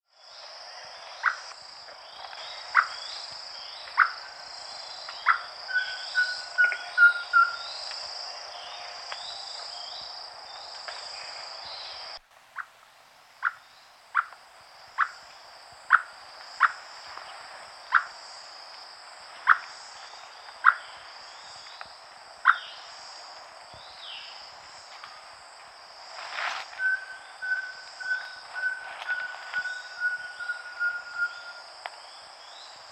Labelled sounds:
Rusty-belted Tapaculo (Liosceles thoracicus)
- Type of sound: call
- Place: Manu Amazonia Lodge, Cuzco, Peru
- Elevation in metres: 200
- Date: 1995-06-29 09:30
- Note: ID certainty 100%. (Archiv. tape 29 side B track 2 seq. A)